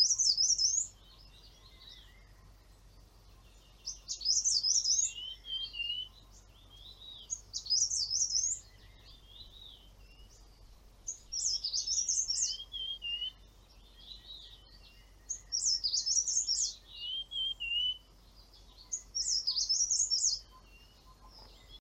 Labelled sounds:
Rusty-fronted Barwing (Actinodura egertoni)
- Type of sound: call